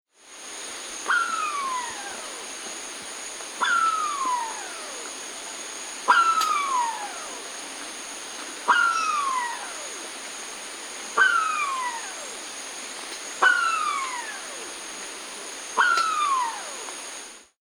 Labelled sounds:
Wattled Curassow (Crax globulosa)
- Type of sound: call
- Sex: female
- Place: R’o Yanayacu area near Muyuna lodge, Loreto, Peru
- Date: 2010-08-02 7:30